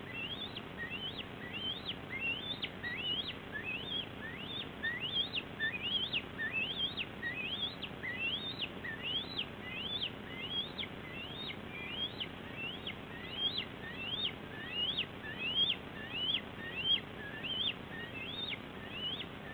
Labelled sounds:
Crested Honey Buzzard (Pernis ptilorhynchus)
- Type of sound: begging call